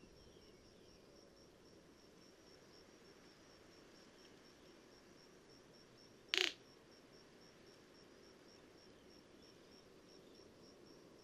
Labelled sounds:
Greater Roadrunner (Geococcyx californianus)
- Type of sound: bill rattle